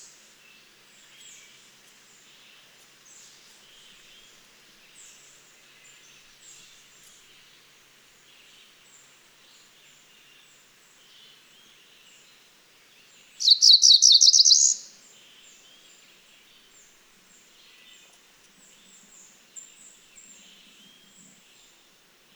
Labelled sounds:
Cerulean Warbler (Setophaga cerulea)
- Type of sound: song